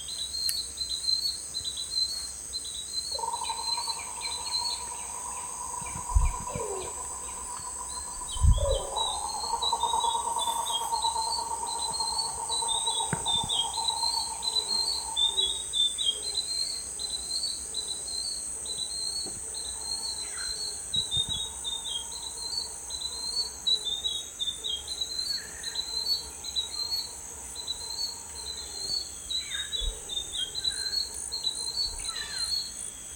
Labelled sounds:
Forest Robin (Stiphrornis erythrothorax)
- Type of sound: song